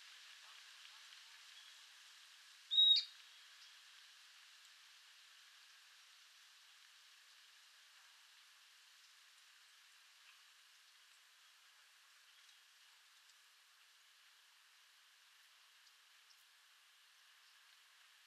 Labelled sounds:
Northern Beardless Tyrannulet (Camptostoma imberbe)
- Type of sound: call